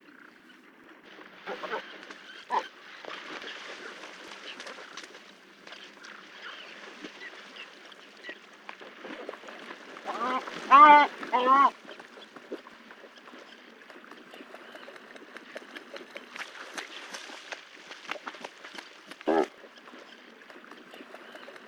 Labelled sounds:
Great White Pelican (Pelecanus onocrotalus)
- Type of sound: call, threat call
- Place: Comuna Pardina, Județul Tulcea, Romania
- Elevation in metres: 0
- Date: 2014-06-25 14:30